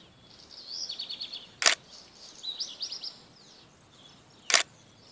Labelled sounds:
Common Redstart (Phoenicurus phoenicurus)
- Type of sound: aberrant, song
- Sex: male
- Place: Wenslingen, Sissach, Basel-Landschaft, Switzerland
- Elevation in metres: 550
- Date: 2015-04-16 09:00